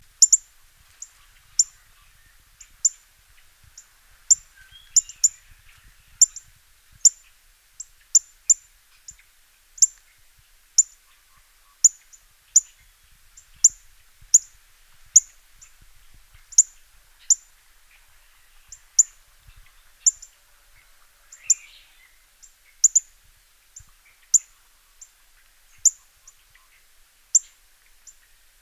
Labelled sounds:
Northern Cardinal (Cardinalis cardinalis)
- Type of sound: call
- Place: Patagonia Lake State Park, AZ, United States
- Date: 2007-02-17 06:50
- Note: ID certainty 100%. (Archiv. tape 500 side A track 251 seq. A)